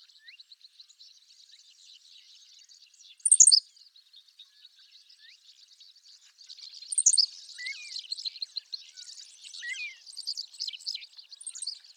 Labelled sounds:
Henslow's Sparrow (Centronyx henslowii)
- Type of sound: song